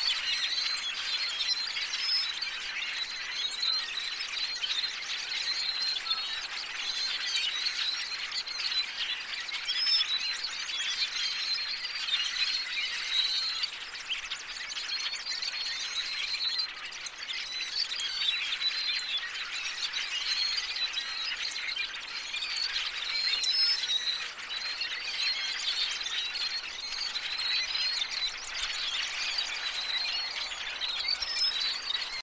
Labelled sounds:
Rusty Blackbird (Euphagus carolinus)